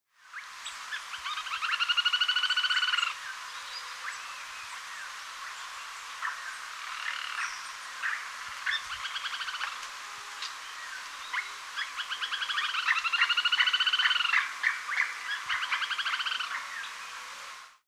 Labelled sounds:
Cinereous-breasted Spinetail (Synallaxis hypospodia)
- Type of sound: song
- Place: Morro de Calzada, San Martín, Peru
- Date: 2008-01-01 10:15
- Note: ID certainty 100%. (Archiv. tape 524 side A track 110 seq. A)